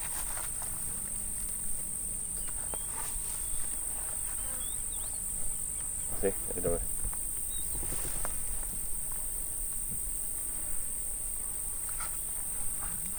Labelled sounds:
Ibera Seedeater (Sporophila digiacomoi)
- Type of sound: song